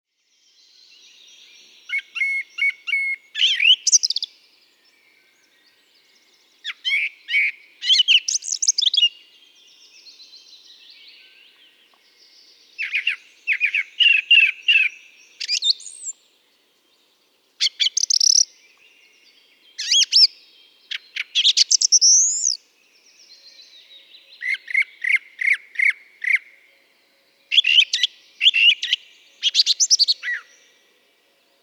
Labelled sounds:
Song Thrush (Turdus philomelos)
- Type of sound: song
- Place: Skaga kapell, Unden Västra Götaland, Sweden
- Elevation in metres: 160
- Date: 2013-05-25 05:49